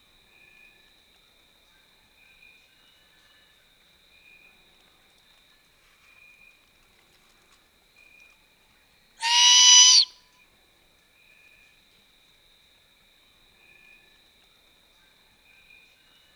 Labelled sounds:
Cinereous Owl (Strix sartorii)
- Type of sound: call